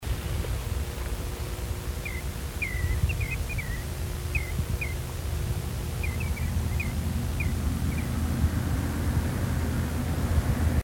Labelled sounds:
Tawny-throated Dotterel (Oreopholus ruficollis)
- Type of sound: flight call
- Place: Jujuy: Laguna Runtuyoc, Argentina
- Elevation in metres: 3500
- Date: 2009-03-22 11:00
- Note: Tape ref. B 625-628